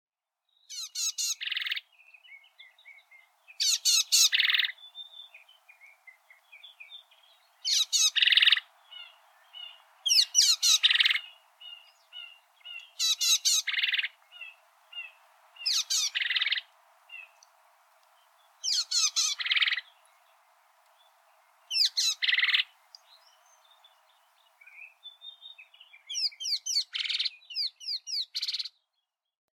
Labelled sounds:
Rattling Cisticola (Cisticola chiniana)
- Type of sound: call
- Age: adult
- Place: City of Matlosana (near Hartbeesfontein), Southern DC, North West, South Africa
- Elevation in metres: 1400
- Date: 2021-10-03 14:30
- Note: Wind noise reduced. In small patch of thorn trees